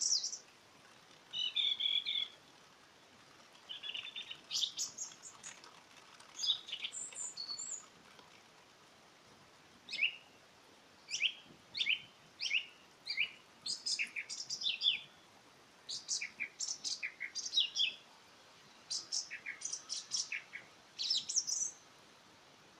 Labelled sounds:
Song Thrush (Turdus philomelos)
- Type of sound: song